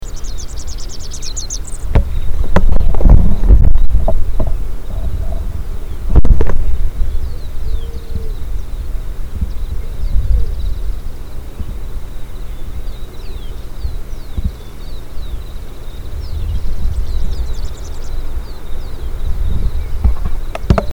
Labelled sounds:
Greater Yellow Finch (Sicalis auriventris)
- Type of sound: song
- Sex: male
- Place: Paso Malvinas (Cerro Curamalal Chico), Serranías de Ventania, Pdo. Saavedra, Pcia. Buenos Aires, Argentina
- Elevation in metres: 740
- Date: 2015-11-27 14:30
- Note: Sicalis holmbergi: Ind 1 BLL481-43. Lopez-Lanus (2017) A new species of Yellow-Finch (Traupidae: Sicalis) from